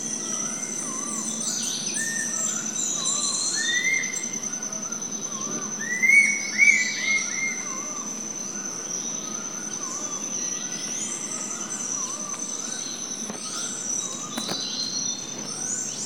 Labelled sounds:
Ochraceous Attila (Attila torridus)
- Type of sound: call
- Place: Rio Palenque, Patricia Pilar, Pichincha, Ecuador
- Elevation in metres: 180
- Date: 2017-11-14 06:45
- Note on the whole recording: Response to playback of dawn song. Same individual as in XC410456